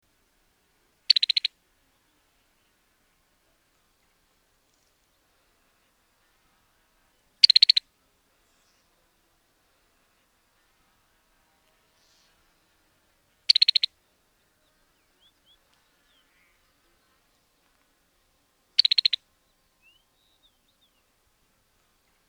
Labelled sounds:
Smith's Longspur (Calcarius pictus)
- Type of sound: call
- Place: Mile 13 ridge, Denali Highway, Valdez-Cordova Borough, Alaska, United States
- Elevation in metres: 1100
- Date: 2013-06-19 08:00
- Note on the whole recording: natural vocalization; calls from a male bird perched on the ground in dry tundra on a shallow ridge with a few scattered, very short willows. At the end of the cut the bird takes off, with the last few calls in flight